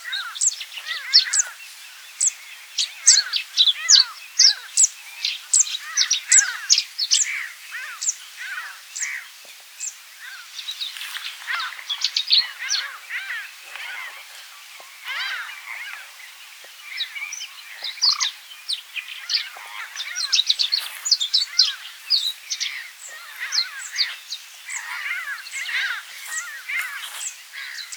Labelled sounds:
Cetti's Warbler (Cettia cetti)
- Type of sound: song
- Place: Lansargues, Hérault, Occitanie, France
- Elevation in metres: 0
- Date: 2017-06-11 06:30